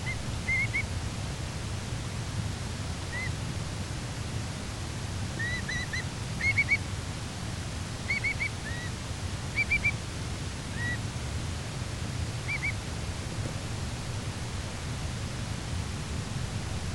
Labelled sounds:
Eurasian Whimbrel (Numenius phaeopus)
- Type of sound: nocturnal flight call